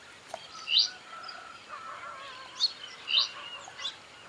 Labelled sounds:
White-winged Swallow (Tachycineta albiventer)
- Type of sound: call
- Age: adult
- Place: Piscicultura - Goiânia, Goiânia, Goiás, Brazil
- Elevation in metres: 700
- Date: 2022-07-11 7:06